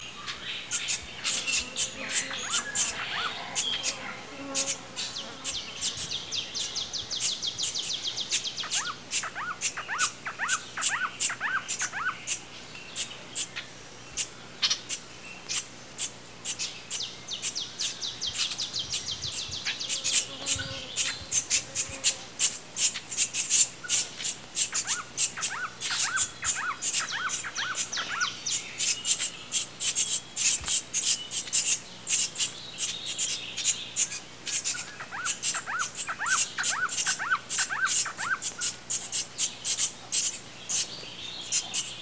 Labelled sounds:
Spotted Wren (Campylorhynchus gularis)
- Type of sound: song
- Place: El Naranjo area, San Luis Potosí, Mexico
- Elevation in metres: 200
- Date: 2000-06-06 11:00
- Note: ID certainty 100%. (Archiv. tape 104 side B track 21 seq. A)